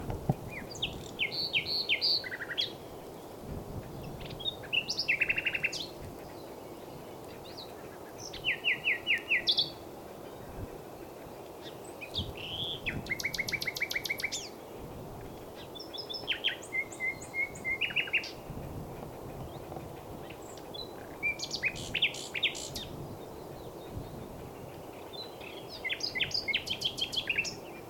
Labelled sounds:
Common Nightingale (Luscinia megarhynchos)
- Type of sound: song
- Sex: male
- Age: adult
- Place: Décines-Charpieu, Rhône, Auvergne-Rhône-Alpes, France
- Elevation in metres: 180
- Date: 2021-04-16 09:00